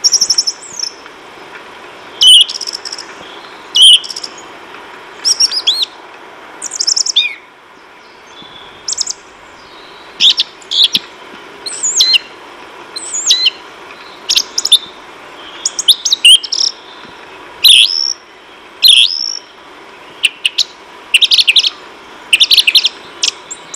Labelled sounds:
Song Thrush (Turdus philomelos)
- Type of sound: song